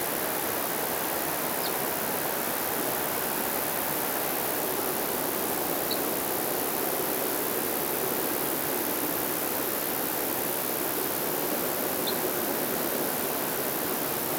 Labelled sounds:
Ortolan Bunting (Emberiza hortulana)
- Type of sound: nocturnal flight call
- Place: Chassey, Côte-d'Or, Bourgogne-Franche-Comté, France
- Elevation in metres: 320
- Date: 2022-08-30 02:50